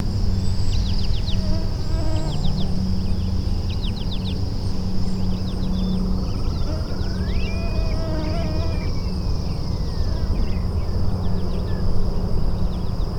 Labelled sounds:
Upland Sandpiper (Bartramia longicauda)
- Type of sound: song
- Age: adult
- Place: Masonville Township (near Maplewood), Delta County, Michigan, United States
- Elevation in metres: 220
- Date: 2022-06-20 09:00
- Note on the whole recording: Unmodified recording. Recording was made while walking along a dirt path near a meadow. Two songs from an unseen bird. A short while later I flushed an Upland Sandpiper from next to the path I was walking on and those two additional recordings will be submitted shortly